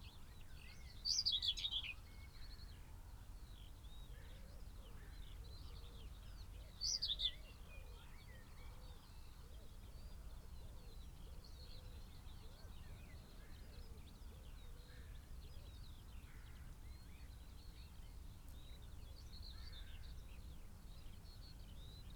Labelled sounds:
Common Whitethroat (Curruca communis)
- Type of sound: song